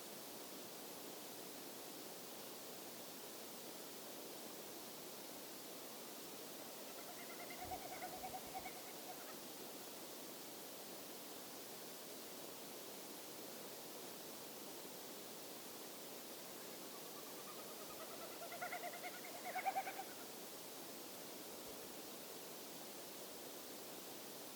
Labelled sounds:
Wilson's Snipe (Gallinago delicata)
- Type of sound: song